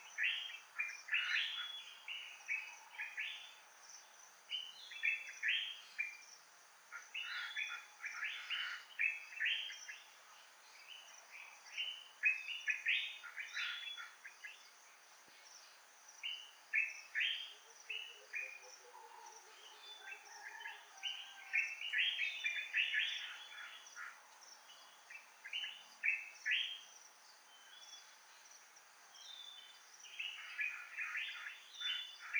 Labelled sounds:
Common Bulbul (Pycnonotus barbatus)
- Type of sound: song